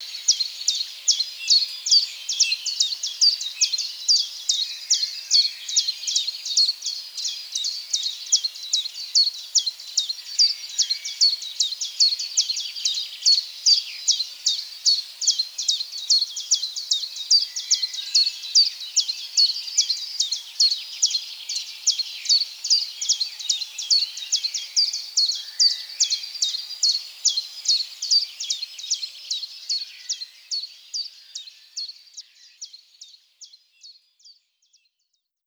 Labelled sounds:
Common Chiffchaff (Phylloscopus collybita)
- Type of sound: song
- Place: Hagenheim Wald, Landsberg/Lech, Upper Bavaria, Bavaria, Germany
- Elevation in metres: 700
- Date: 2020-06-11 05:06